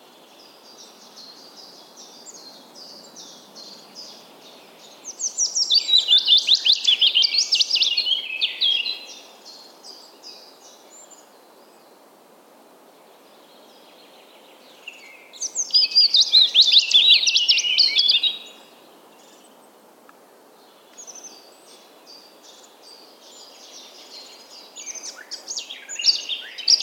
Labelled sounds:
Willow Warbler (Phylloscopus trochilus)
- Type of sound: song